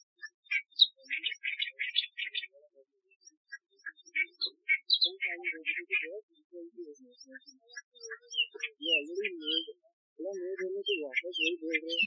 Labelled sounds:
Clamorous Reed Warbler (Acrocephalus stentoreus)
- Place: Morapada, Alibag Taluka, Raigad District, Maharashtra, India
- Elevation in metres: 10
- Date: 2021-03-28 08:11